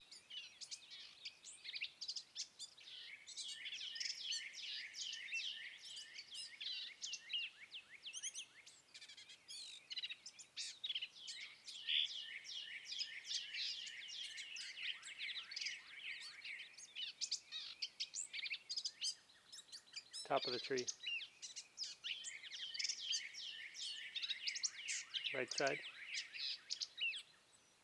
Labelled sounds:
Black-capped Vireo (Vireo atricapilla)
- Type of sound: song
- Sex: male
- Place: Indiahoma, Comanche County, Oklahoma, United States
- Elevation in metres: 500
- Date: 2022-05-01 08:30
- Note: different male from XC721120